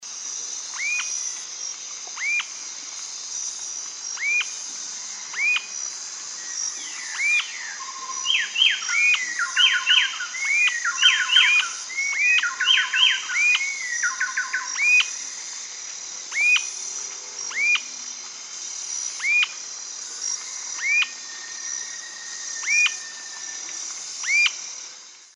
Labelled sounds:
Bluish-fronted Jacamar (Galbula cyanescens)
- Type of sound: call
- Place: Reserva Extrativista Alto Juruá. Foz do Tejo, Brazil
- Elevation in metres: 220
- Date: 1999-09-28 05:50
- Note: Open area with bushes near terra firme forest